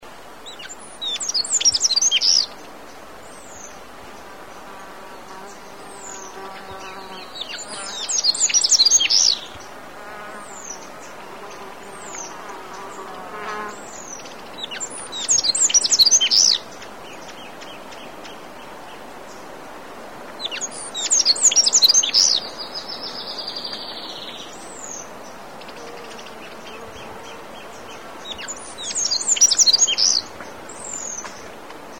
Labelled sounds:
Mountain Wren (Troglodytes solstitialis)
- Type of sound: song
- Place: Bolivia Alarachi, Tarija, Bolivia
- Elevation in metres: 1400
- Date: 2004-01-09 7:33